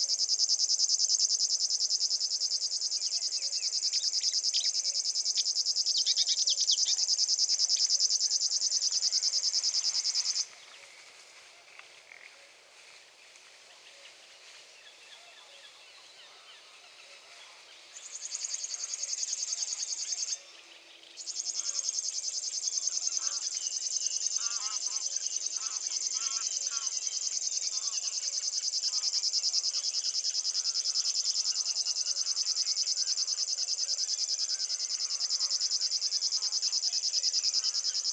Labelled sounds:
River Warbler (Locustella fluviatilis)